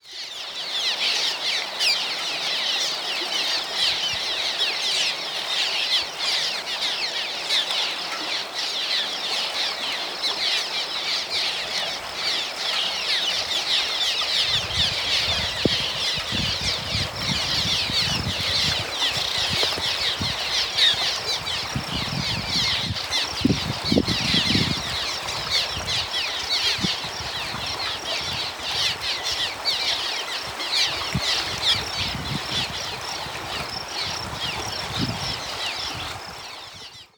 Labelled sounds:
American Cliff Swallow (Petrochelidon pyrrhonota)
- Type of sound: flight call
- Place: Little Burnt Mill Rd, Pueblo County, Colorado, United States
- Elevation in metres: 1500
- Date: 2022-05-19 10:01